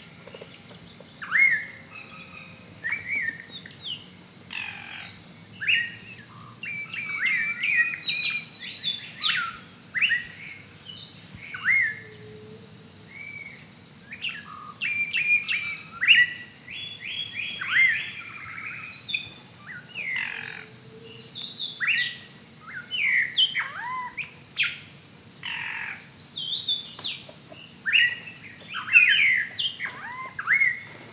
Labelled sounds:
Blue-and-white Mockingbird (Melanotis hypoleucus)
- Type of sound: song